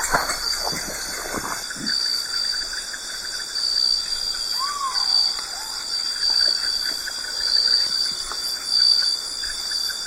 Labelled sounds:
Moluccan Owlet-nightjar (Aegotheles crinifrons)